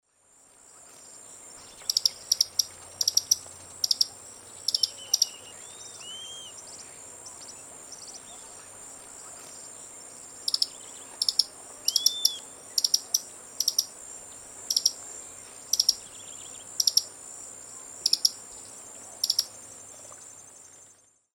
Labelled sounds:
Common Tody-Flycatcher (Todirostrum cinereum)
- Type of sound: call
- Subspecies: sclateri
- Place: Manabí: La Segua marsh (Chone lakes), Ecuador
- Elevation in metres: 20